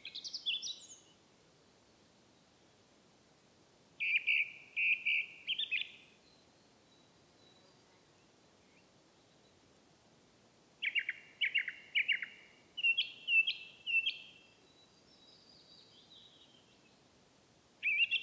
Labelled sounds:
Song Thrush (Turdus philomelos)
- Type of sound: song